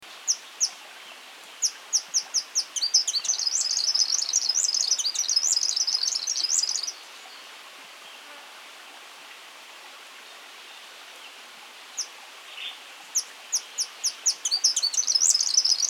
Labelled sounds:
Usambara Double-collared Sunbird (Cinnyris usambaricus)
- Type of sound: song
- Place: Magamba Forest, Mazumbai Forest Reserve, Tanga, Tanzania
- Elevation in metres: 1700
- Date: 2017-10-22 14:18